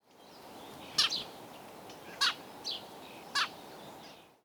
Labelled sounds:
Eurasian Tree Sparrow (Passer montanus)
- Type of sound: call
- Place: Tori, Tori Parish, Pärnu maakond, Estonia
- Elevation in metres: 20
- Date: 2023-06-25 06:00